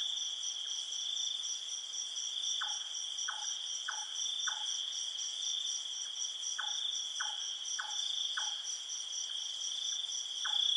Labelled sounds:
Large-tailed Nightjar (Caprimulgus macrurus)
- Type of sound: song